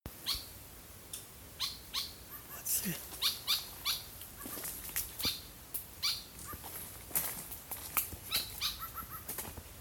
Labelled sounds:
Pale-bellied Tyrant-Manakin (Neopelma pallescens)
- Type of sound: subsong
- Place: Novais, Novais, São Paulo, Brazil
- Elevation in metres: 550
- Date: 2020-06-07 11:49